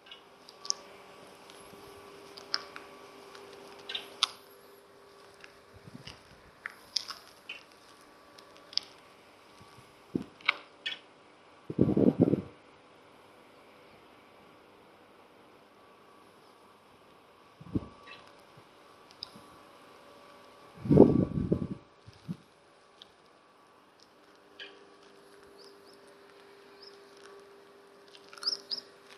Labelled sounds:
Indian Roller (Coracias benghalensis)
- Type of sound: call